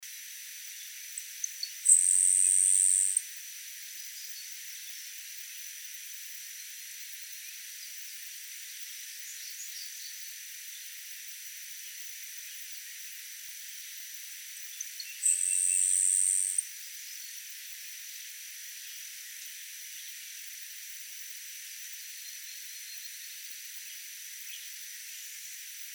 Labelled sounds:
Grasshopper Sparrow (Ammodramus savannarum)
- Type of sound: song
- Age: adult
- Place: Adams Rd area, Murray, Calloway County, Kentucky, United States
- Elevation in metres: 170
- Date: 2018-06-08 09:00
- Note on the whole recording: Editing: High-pass filter, some amplification, some noise reduction. Recorder: Olympus WS-822 Microphone: Unknown